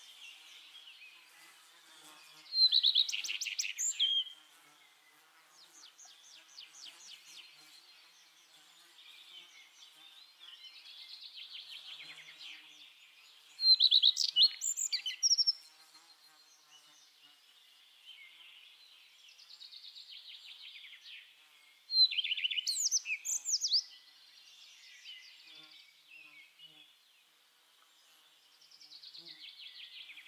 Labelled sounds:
Common Redstart (Phoenicurus phoenicurus)
- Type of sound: song